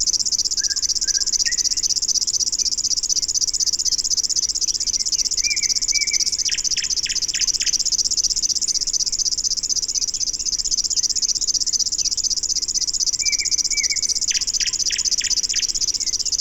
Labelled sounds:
River Warbler (Locustella fluviatilis)
- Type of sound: song